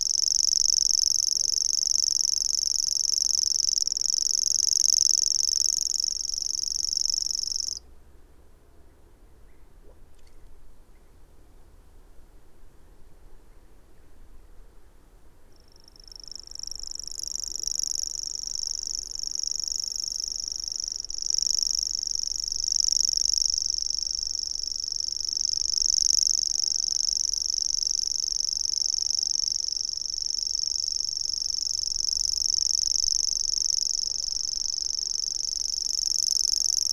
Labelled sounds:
Common Grasshopper Warbler (Locustella naevia)
- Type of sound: song